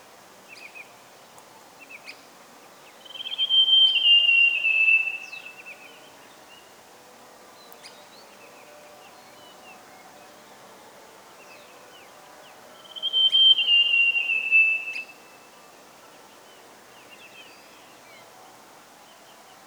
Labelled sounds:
Black-headed Sibia (Heterophasia desgodinsi)
- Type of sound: song